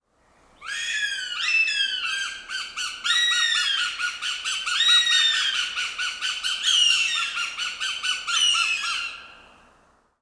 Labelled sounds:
Northern Goshawk (Accipiter gentilis)
- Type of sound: begging call, call
- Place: Yttertavle, Umeå, Västerbottens län, Sweden
- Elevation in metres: 10
- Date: 2020-07-07 21:00